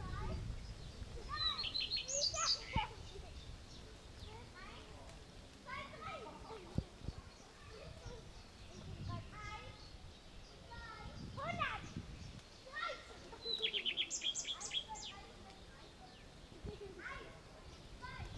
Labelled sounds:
Common Redstart (Phoenicurus phoenicurus)
- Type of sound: song